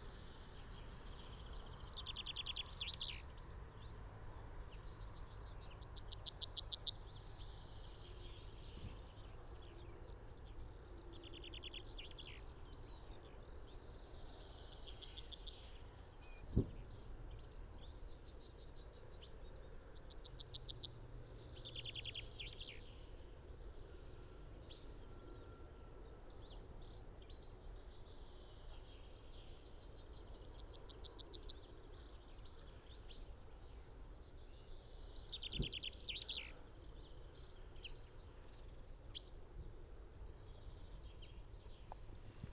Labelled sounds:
Yellowhammer (Emberiza citrinella)